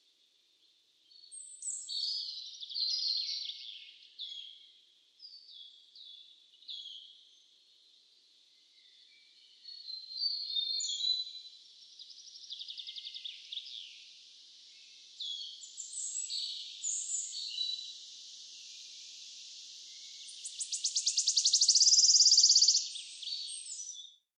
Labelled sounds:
Wood Warbler (Phylloscopus sibilatrix)